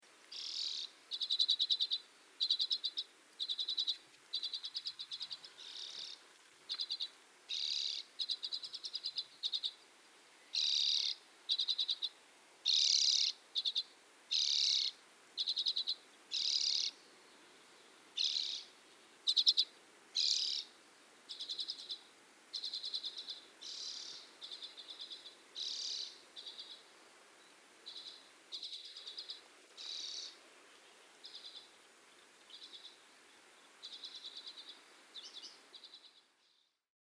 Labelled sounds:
Common Redpoll (Acanthis flammea)
- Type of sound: song
- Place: Folldal, Hedmark, Norway
- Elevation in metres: 900
- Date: 2022-06-03 13:07